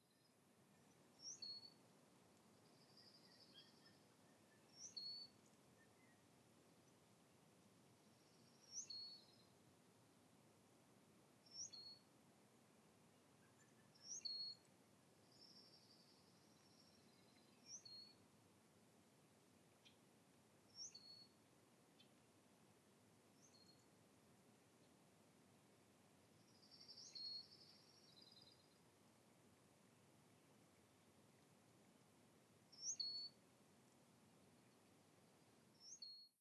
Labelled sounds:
Rusty Blackbird (Euphagus carolinus)
- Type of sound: song
- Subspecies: carolinus
- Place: Yukon, Unorganized (near Beaver Creek), Yukon, Yukon Territory, Canada
- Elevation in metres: 700
- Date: 2017-06-30 6:15